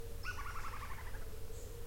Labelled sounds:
Lineated Woodpecker (Dryocopus lineatus)
- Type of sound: song
- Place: Botucatu, São Paulo, Brazil
- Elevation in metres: 850
- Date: 2018-06-19 10:00